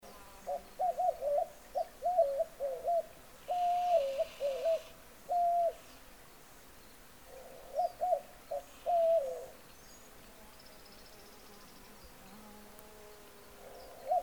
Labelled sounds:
White-winged Dove (Zenaida asiatica)
- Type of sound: call, song
- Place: Canon Guadalupe, Sierra Juarez, Baja California, Mexico
- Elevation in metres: 400
- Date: 2008-05-09 06:00